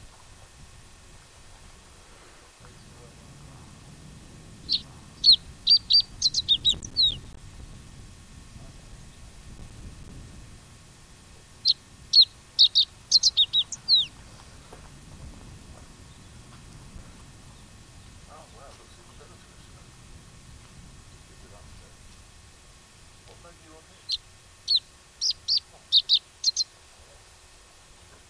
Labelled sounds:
Tibetan Bunting (Emberiza koslowi)
- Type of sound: song